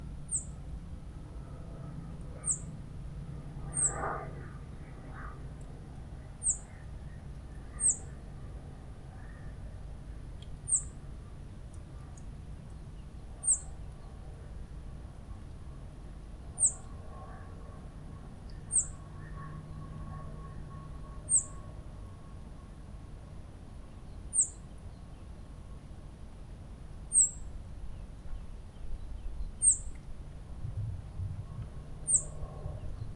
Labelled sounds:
Rock Bunting (Emberiza cia)
- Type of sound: call
- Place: Rovereto, Provincia di Trento, Trentino-Alto Adige, Italy
- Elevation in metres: 600
- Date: 2017-05-13 9:05